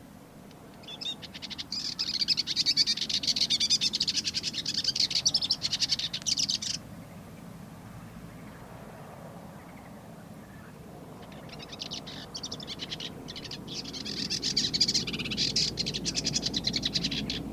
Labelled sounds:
Sykes's Warbler (Iduna rama)
- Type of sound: song